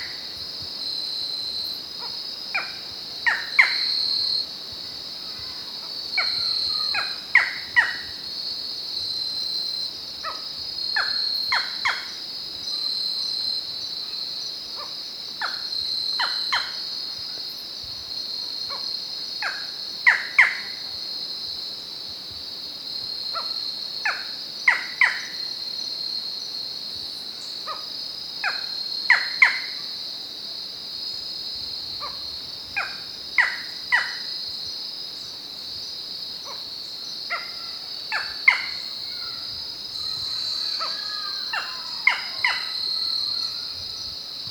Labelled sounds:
Barred Forest Falcon (Micrastur ruficollis)
- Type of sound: call